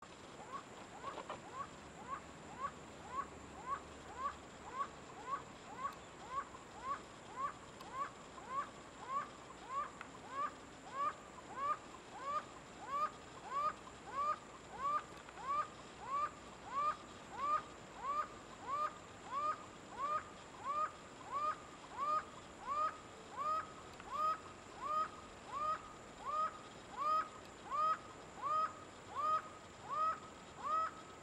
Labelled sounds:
Laughing Falcon (Herpetotheres cachinnans)
- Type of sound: call, song
- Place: carretera a Cinquera, Cuscatlan, El Salvador
- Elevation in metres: 360
- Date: 2013-12-15 17:30